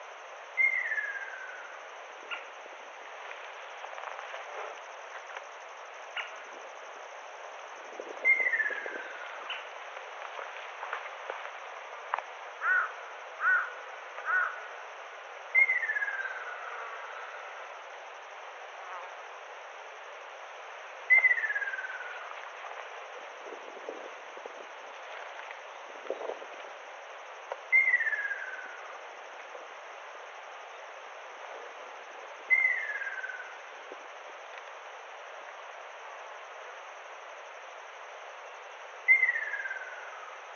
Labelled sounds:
Ruddy Kingfisher (Halcyon coromanda)
- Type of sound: song
- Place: Amami Forestpolis Park, Kagoshima, Japan
- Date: 2018-05-17 17:27